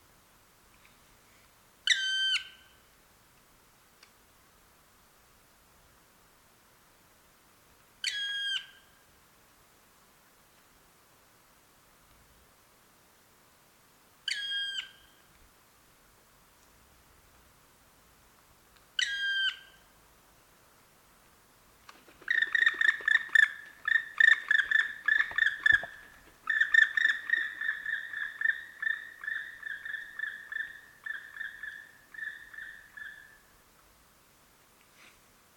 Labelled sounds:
Black Woodpecker (Dryocopus martius)